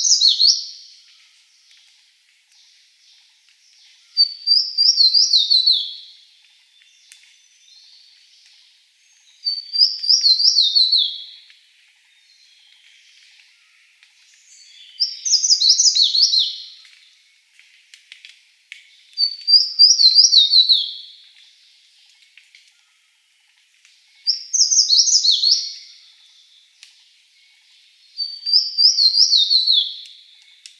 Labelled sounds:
Limestone Leaf Warbler (Phylloscopus calciatilis)
- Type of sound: song